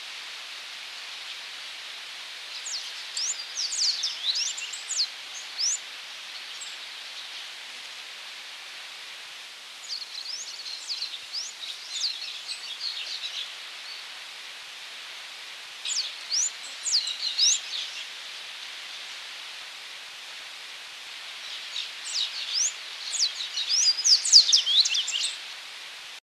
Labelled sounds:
Blue-and-yellow Tanager (Rauenia bonariensis)
- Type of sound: subsong